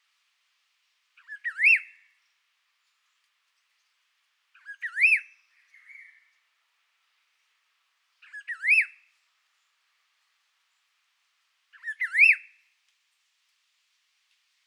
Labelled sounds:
Silver-eared Laughingthrush (Trochalopteron melanostigma)
- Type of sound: call